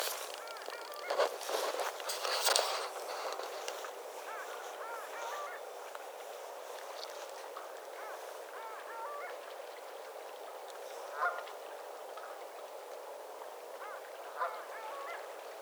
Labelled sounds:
Long-tailed Duck (Clangula hyemalis)
- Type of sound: song
- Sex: male
- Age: adult
- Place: Sandy Hook, Monmouth Co., NJ, United States
- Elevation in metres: 0
- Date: 2022-12-02 08:00